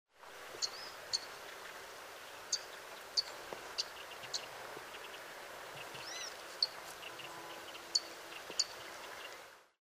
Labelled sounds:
Andean Tit-Spinetail (Leptasthenura andicola)